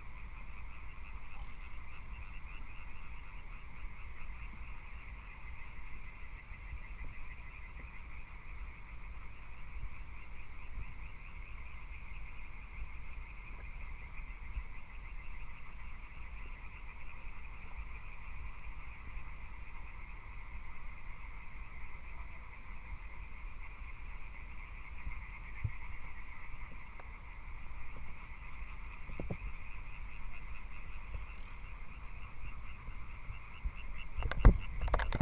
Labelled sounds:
Baillon's Crake (Zapornia pusilla)
- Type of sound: song